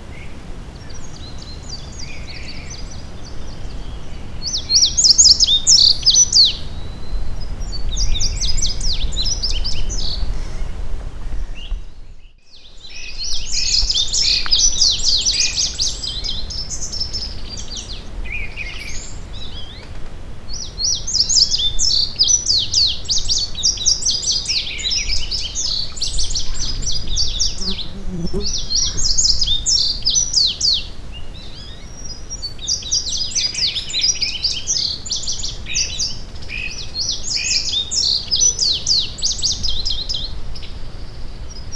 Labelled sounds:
Indigo Bunting (Passerina cyanea)
- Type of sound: song